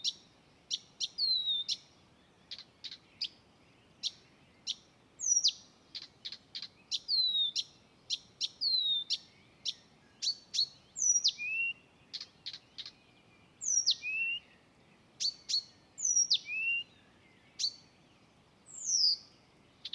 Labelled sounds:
Blyth's Reed Warbler (Acrocephalus dumetorum)
- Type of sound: song